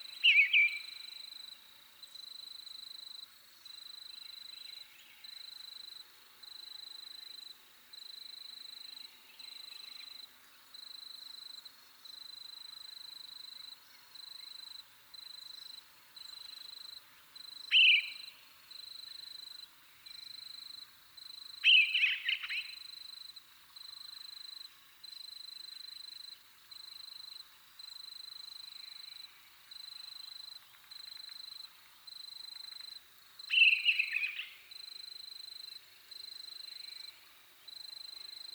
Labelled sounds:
Eastern Bluebird (Sialia sialis)